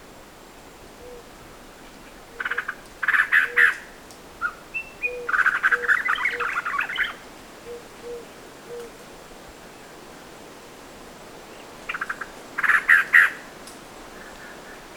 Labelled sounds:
Little Greenbul (Eurillas virens)
- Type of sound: song